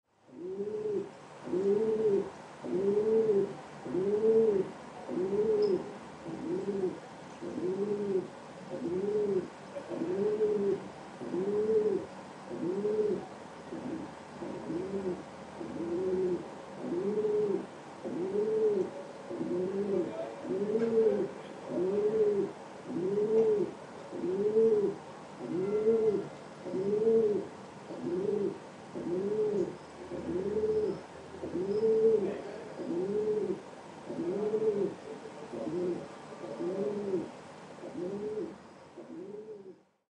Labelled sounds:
Rock Dove (Columba livia)
- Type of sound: Song
- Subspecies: domestica
- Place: Zuidoost Singelsgracht e.o., Den Haag, ZH, Netherlands
- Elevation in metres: 0
- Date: 2010-04-21 10:20
- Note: Feral pigeon on nesting site. Recorded in mono with Sony Cybershot DSC-S600 [52.077, 4.325]